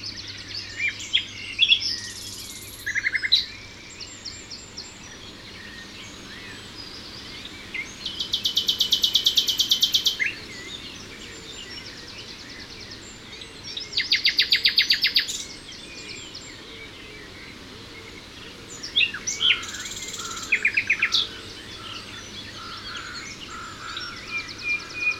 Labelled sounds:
Common Nightingale (Luscinia megarhynchos)
- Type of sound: song